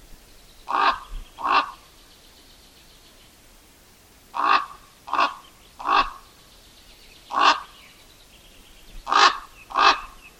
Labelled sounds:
Northern Raven (Corvus corax)
- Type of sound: call